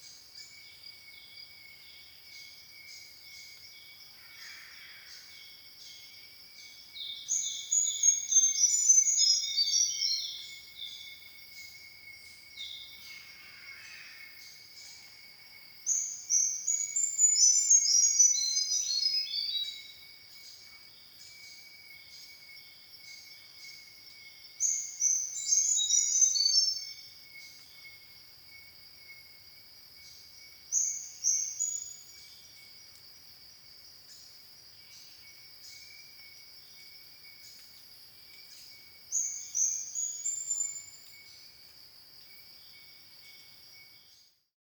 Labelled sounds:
Rufous Fantail (Rhipidura rufifrons)
- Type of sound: song